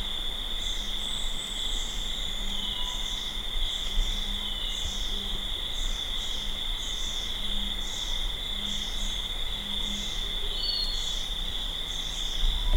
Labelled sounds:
Hooded Antpitta (Grallaricula cucullata)
- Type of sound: song